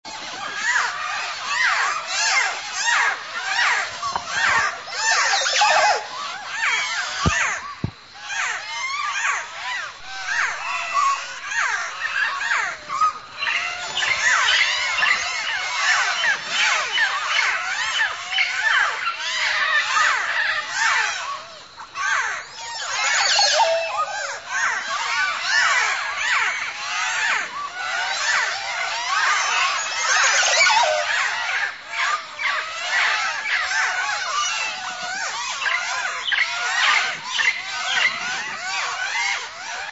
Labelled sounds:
Montezuma Oropendola (Psarocolius montezuma)
- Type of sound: call, calls at colony
- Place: Caracol ruins, Belize
- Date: 2000-03-22